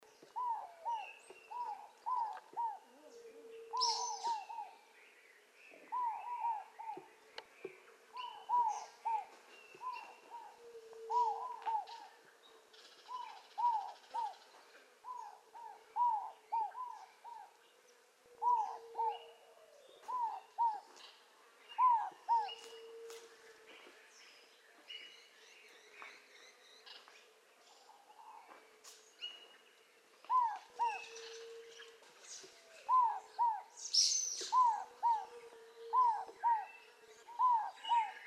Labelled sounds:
Inca Dove (Columbina inca)
- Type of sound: song, growl song
- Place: Cañón Cieneguilla, Alamos, Sonora, MX, Mexico
- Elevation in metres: 400
- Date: 2018-05-14 06:34